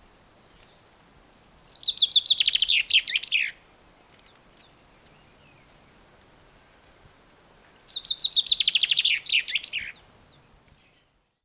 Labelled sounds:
Common Chaffinch (Fringilla coelebs)
- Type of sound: song